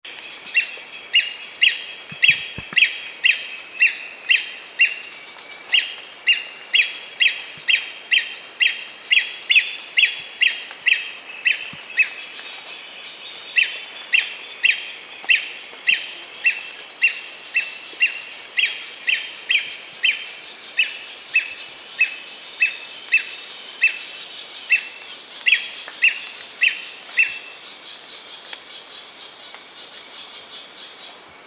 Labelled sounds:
African Pied Hornbill (Lophoceros fasciatus)
- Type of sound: call
- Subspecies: semifasciatus
- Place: Ankasa NR, Ghana
- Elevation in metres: 100
- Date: 2016-04-11